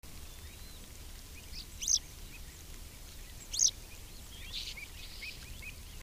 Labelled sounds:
Western Yellow Wagtail (Motacilla flava)
- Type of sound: call
- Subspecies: iberiae
- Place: salinas de bonanza, sanlúcar de barrameda, cádiz, andalucía, Spain
- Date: 2016-06-18